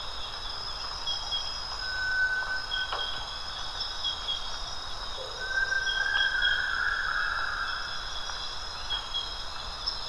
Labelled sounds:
Variegated Tinamou (Crypturellus variegatus)
- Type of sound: song
- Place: Presidente Figueiredo area, Amazonas, Brazil
- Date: 2006-07-18 05:00
- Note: ID certainty 100%. (Archiv. tape 391 side B track 37 seq. B)